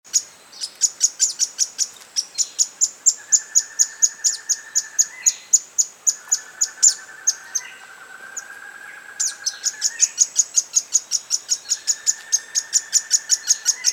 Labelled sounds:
Checker-throated Stipplethroat (Epinecrophylla fulviventris)
- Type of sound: call
- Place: Pipeline Road, Soberania NP, Panama
- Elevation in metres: 50
- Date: 2016-12-22